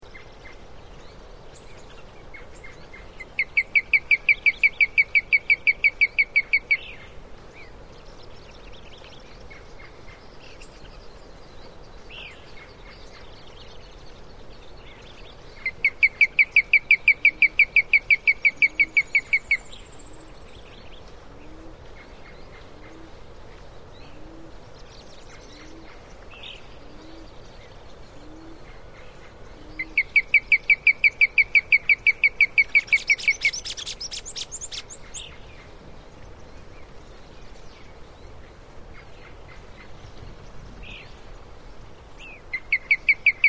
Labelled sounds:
Olive-crowned Crescentchest (Melanopareia maximiliani)
- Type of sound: alarm call, song
- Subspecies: maximiliani
- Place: Titi Amaya, near Inquisivi, La Paz, Bolivia
- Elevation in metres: 3250
- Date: 1993-11-19 7:45